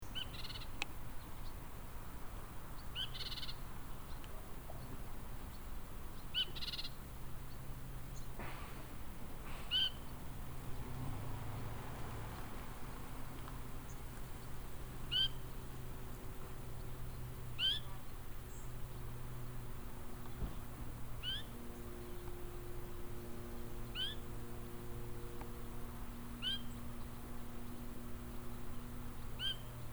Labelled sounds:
Swainson's Thrush (Catharus ustulatus)
- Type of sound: alarm call
- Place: UBC campus, north shore, Vancouver, BC, Canada
- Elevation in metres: 50
- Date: 2009-07-27 7:00